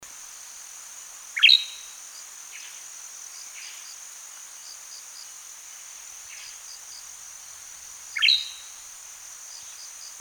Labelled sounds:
Tawny Grassbird (Cincloramphus timoriensis)
- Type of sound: call
- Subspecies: crex
- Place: New Bataan, Compostela Valley, Davao Region, Philippines
- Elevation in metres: 1100
- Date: 2020-02-12 15:59